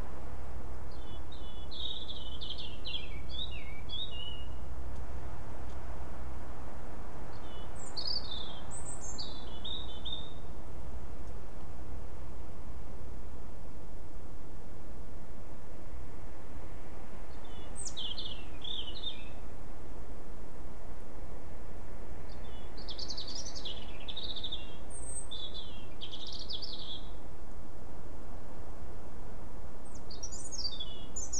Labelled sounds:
European Robin (Erithacus rubecula)
- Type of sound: song